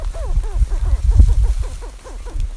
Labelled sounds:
Blue Petrel (Halobaena caerulea)
- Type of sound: song
- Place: Mayes, France
- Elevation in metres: 40
- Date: 2020-02-14 21:30
- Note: On nesting borrow. Bird not seen. High pass filter 120 Hz used